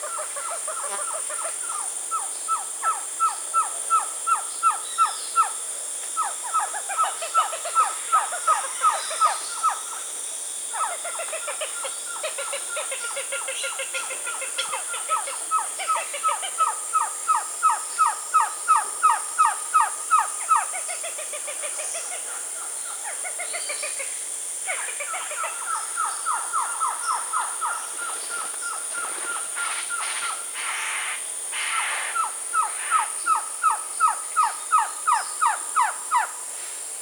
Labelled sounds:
Green-backed Trogon (Trogon viridis)
- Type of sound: call, song
- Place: Sani Lodge, Sucumbíos, Ecuador
- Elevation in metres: 240
- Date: 2019-04-29 15:00